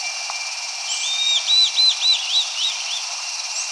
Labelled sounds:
Glossy-backed Becard (Pachyramphus surinamus)
- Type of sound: song
- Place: Regina, Arrondissement of Cayenne, French Guiana
- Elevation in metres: 60
- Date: 2023-08-11